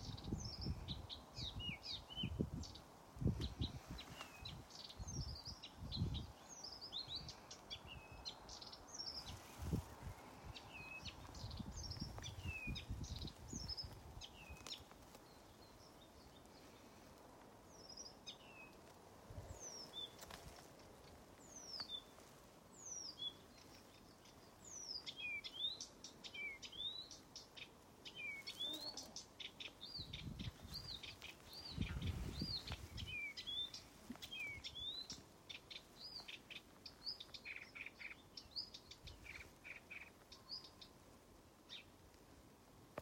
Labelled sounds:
Blyth's Reed Warbler (Acrocephalus dumetorum)
- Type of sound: song